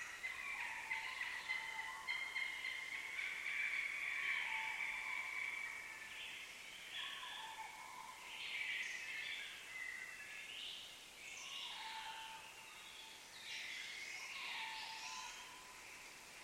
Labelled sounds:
Northern Goshawk (Accipiter gentilis)